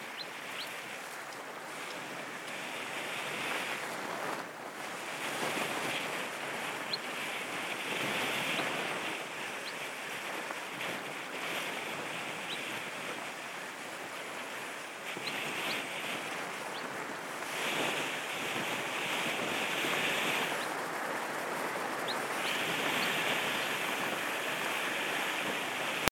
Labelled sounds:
Wrybill (Anarhynchus frontalis)
- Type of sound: call